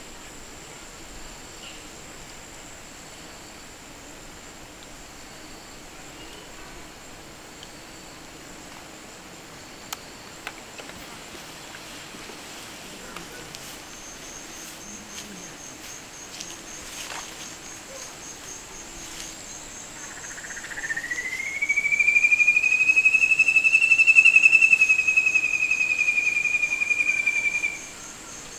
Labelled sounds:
Common Cicadabird (Edolisoma tenuirostre)
- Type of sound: song
- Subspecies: rostratum
- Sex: male
- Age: adult
- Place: Yonga Bay, Milne Bay Province, Papua New Guinea
- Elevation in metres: 20
- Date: 2019-05-09 13:30
- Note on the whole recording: Perhaps first recording of this scarce subspecies. Bird perched near top of tree and called for about 20 minutes. Female seen nearby